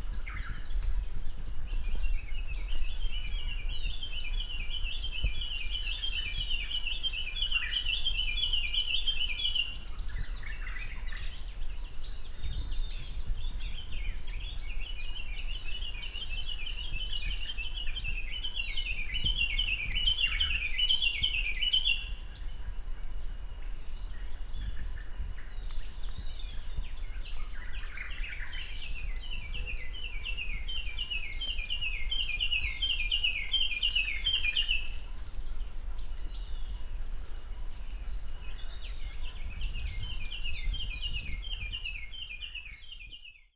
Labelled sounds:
Grey Longbill (Macrosphenus concolor)
- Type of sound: song